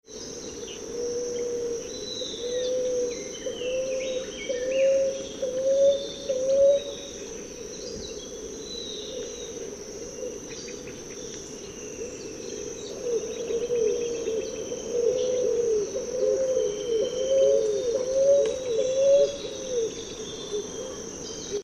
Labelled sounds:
Pacific Emerald Dove (Chalcophaps longirostris)
- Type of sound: song
- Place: Lifou, New Caledonia, France
- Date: 2009-06-28